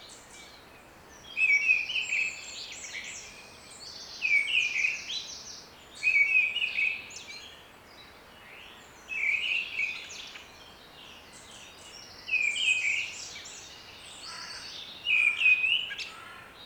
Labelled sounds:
Mistle Thrush (Turdus viscivorus)
- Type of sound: song